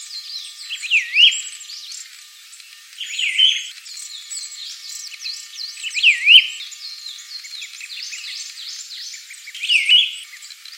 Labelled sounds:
Variegated Laughingthrush (Trochalopteron variegatum)
- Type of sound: call
- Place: Narkanda, Shimla, Himachal Pradesh, India
- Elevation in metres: 2700
- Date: 2014-06-28 09:00